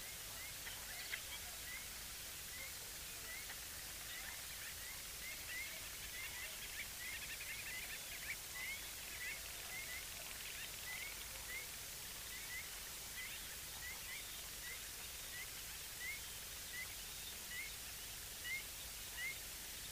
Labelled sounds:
Pied Avocet (Recurvirostra avosetta)
- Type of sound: call